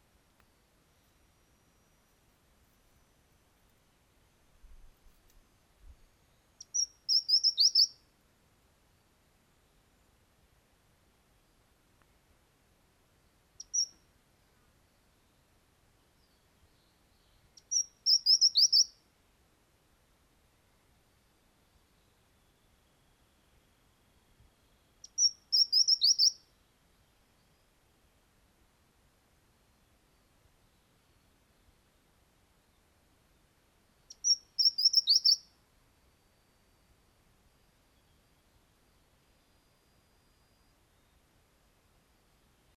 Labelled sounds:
Taiwan Cupwing (Pnoepyga formosana)
- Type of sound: song